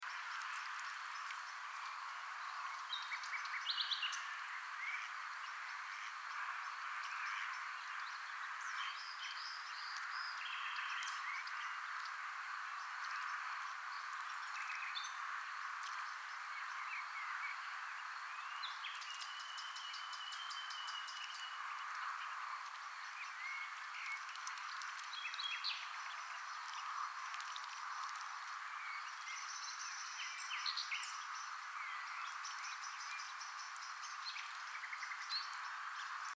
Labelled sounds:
Common Nightingale (Luscinia megarhynchos)
- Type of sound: song
- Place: Altach, Feldkirch, Vorarlberg, Austria
- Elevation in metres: 420
- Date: 2020-04-22
- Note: bird with constant frequency calls at 4,1 kHz, see XC615941